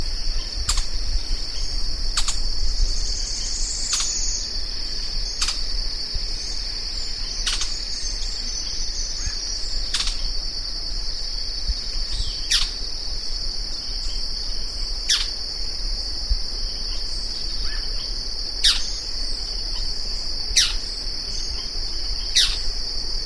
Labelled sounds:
Canebrake Groundcreeper (Clibanornis dendrocolaptoides)
- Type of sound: call
- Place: Estação Ecológica Mata Preta, Abelardo Luz, Santa Catarina, Brazil
- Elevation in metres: 950
- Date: 2014-02-03 08:30